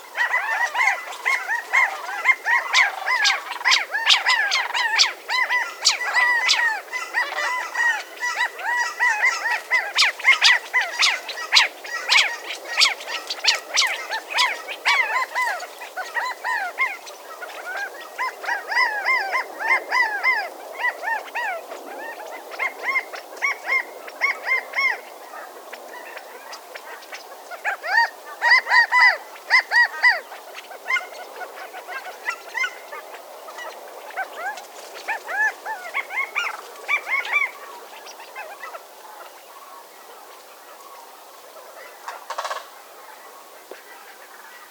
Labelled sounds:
California Quail (Callipepla californica)